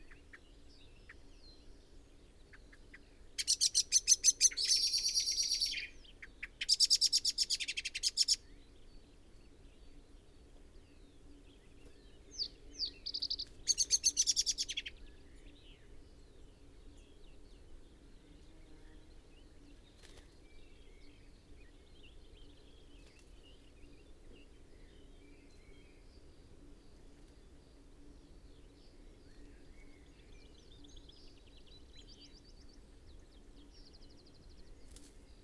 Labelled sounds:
Common Reed Bunting (Emberiza schoeniclus)
- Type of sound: song